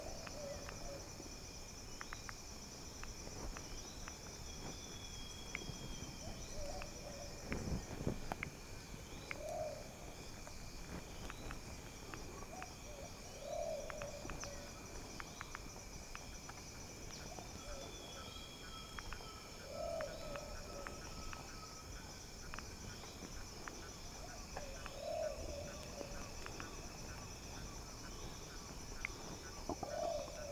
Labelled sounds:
Ruddy Pigeon (Patagioenas subvinacea)
- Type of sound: call, song
- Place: Feijó, Acre - Gleba Afluente, Brazil
- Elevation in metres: 220
- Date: 2017-08-14 08:15